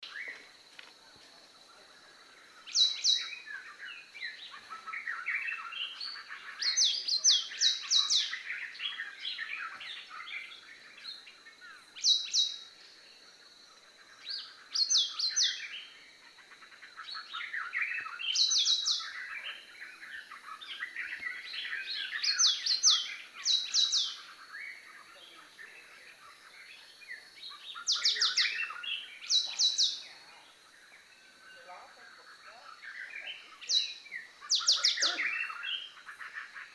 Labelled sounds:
African Pied Wagtail (Motacilla aguimp)
- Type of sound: song
- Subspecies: vidua
- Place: Uganda Primate Lodge, Kibale Forest National Park, Uganda
- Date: 2010-06-24 8:19